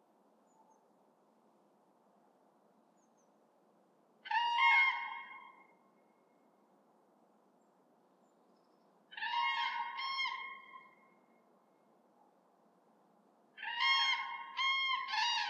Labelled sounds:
Common Crane (Grus grus)
- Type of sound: call